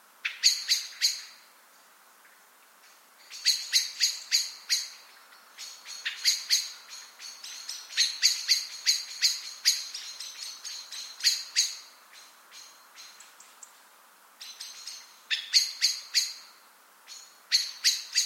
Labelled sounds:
Common Blackbird (Turdus merula)
- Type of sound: call